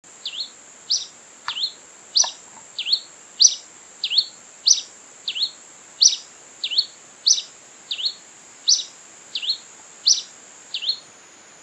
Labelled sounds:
Red Pileated Finch (Coryphospingus cucullatus)
- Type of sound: song
- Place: Santa Rita do Novo Destino, Goiás, Chácara Jayrson, Brazil
- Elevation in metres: 500
- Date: 2018-02-05 15:40